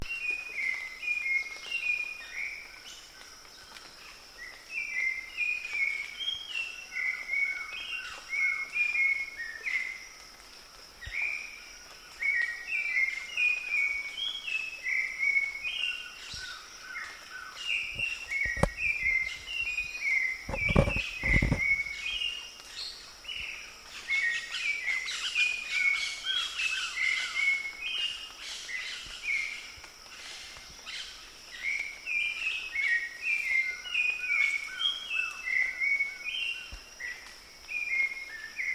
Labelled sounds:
Hauxwell's Thrush (Turdus hauxwelli)
- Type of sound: song
- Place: Colniza, Mato Grosso, Brazil
- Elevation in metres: 110
- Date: 2016-06-29 08:00
- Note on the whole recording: Amazon Varzea